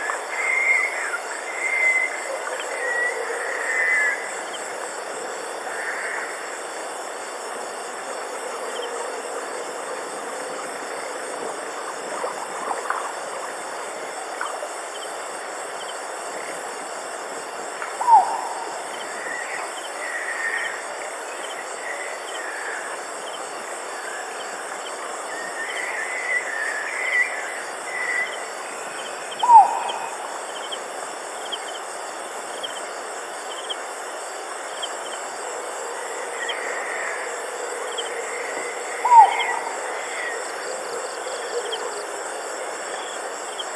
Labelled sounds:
Collared Scops Owl (Otus lettia)
- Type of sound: song